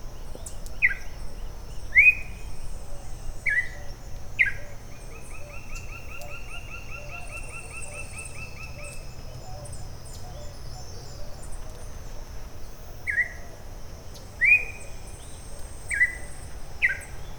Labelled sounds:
Black-striped Sparrow (Arremonops conirostris)
- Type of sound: song
- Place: El Valle de Antón, Coclé Province, Panama
- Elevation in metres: 600
- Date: 2018-08-31 17:46